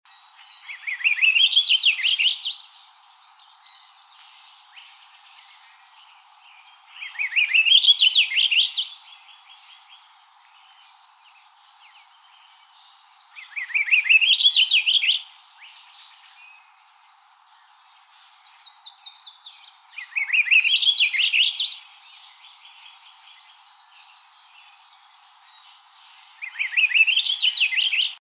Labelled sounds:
Purple Finch (Haemorhous purpureus)
- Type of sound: song
- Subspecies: californicus
- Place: Skagit Game Range, Skagit County, WA, United States
- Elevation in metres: 2
- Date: 2009-04-19 9:50